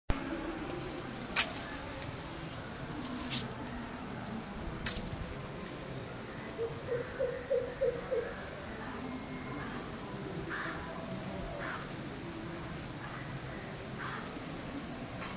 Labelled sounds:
Greater Coucal (Centropus sinensis)
- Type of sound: call
- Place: Thiruvananthapuram, Thiruvananthapuram, Kerala, India
- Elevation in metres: 50
- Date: 2013-09-14 15:30